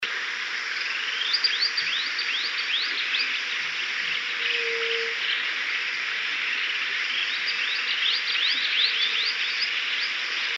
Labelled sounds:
White-throated Jacamar (Brachygalba albogularis)
- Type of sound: call, calls
- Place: Rio Cuchichá, Parque Estadual Chandless, Manoel Urbano, Acre, Brazil
- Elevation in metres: 190
- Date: 2008-02-24 8:50